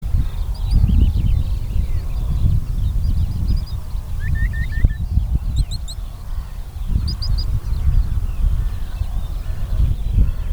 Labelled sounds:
Eurasian Curlew (Numenius arquata)
- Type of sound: call
- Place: Yrgyz District, Aktobe, Kazakhstan
- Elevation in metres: 120
- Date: 2014-05-17 06:00